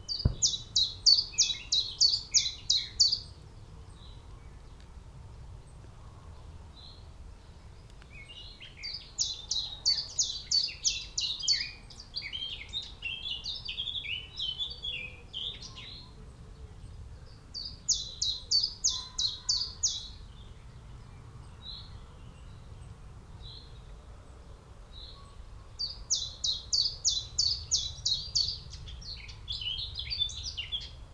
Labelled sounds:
Common Chiffchaff (Phylloscopus collybita)
- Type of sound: song